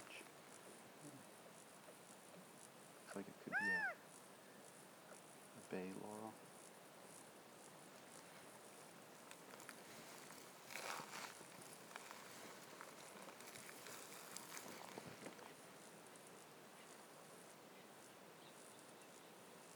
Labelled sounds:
California Quail (Callipepla californica)